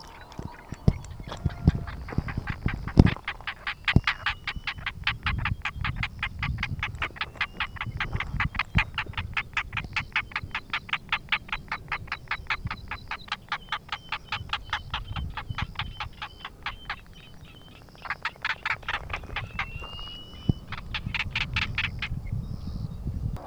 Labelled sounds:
Northern Black Korhaan (Afrotis afraoides)
- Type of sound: flight call
- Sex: male
- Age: adult
- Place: Grootvlei grasslands, Dewetsdorp rd, Bloemfontein, Free State, South Africa
- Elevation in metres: 1400
- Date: 2023-11-25 06:30